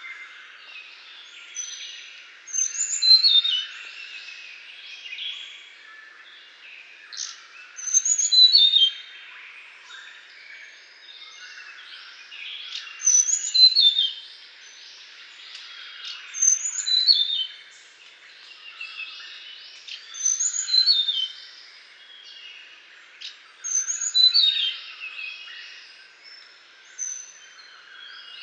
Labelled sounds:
Hainan Blue Flycatcher (Cyornis hainanus)